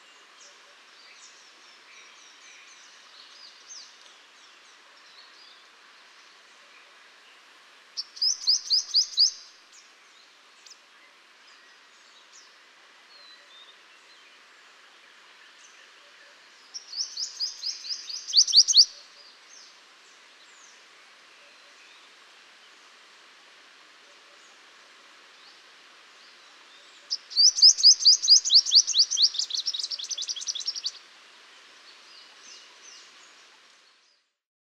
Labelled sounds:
Purple Sunbird (Cinnyris asiaticus)
- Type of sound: song